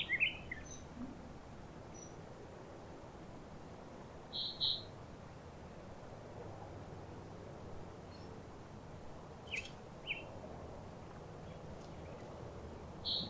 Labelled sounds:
Black-headed Grosbeak (Pheucticus melanocephalus)
- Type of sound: song